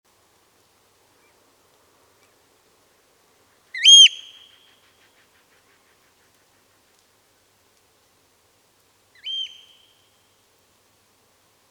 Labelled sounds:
Eurasian Oystercatcher (Haematopus ostralegus)
- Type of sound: call, flight call, nocturnal flight call
- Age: adult
- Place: Sgeith Chùrr, Highland, Scotland, United Kingdom
- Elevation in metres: 220
- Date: 2020-04-08 22:43
- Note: Two flight calls and the sound of wingbeats